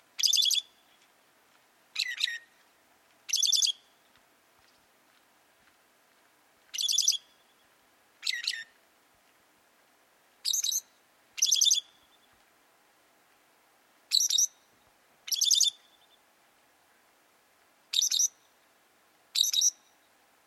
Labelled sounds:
Great Grey Shrike (Lanius excubitor)
- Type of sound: song
- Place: Missour, Fès-Boulemane, Morocco
- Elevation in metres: 950
- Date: 2017-08-02 12:30
- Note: forme dodsoni